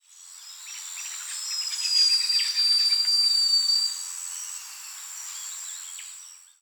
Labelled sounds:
Northern Scrub Robin (Drymodes superciliaris)
- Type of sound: song
- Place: Iron Range NP, Queensland, Australia
- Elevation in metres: 40
- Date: 2013-07-23 06:30
- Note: The bird was singing infrequently from dense forest. I saw the bird very shortly, while it crossed the road. Recording was modified slightly: high pass filtering (< 1000 Hz), amplifying